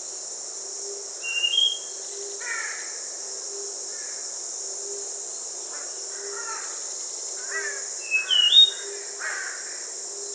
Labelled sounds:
Ryukyu Flycatcher (Ficedula owstoni)
- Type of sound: song